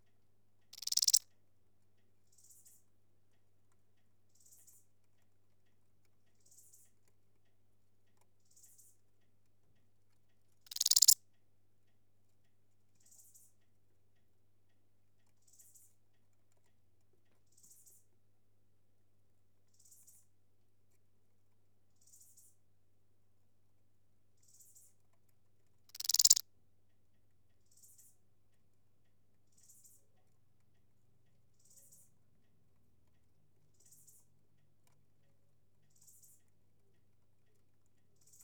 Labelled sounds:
Zapatero's Saddle Bush-cricket (Albarracinia zapaterii)
- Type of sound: calling song